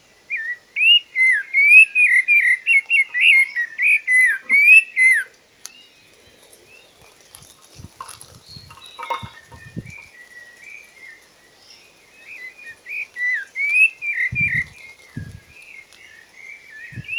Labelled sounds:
Rufous-bellied Thrush (Turdus rufiventris)
- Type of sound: song